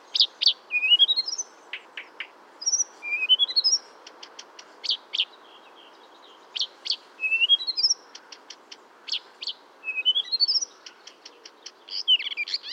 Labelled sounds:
Blyth's Reed Warbler (Acrocephalus dumetorum)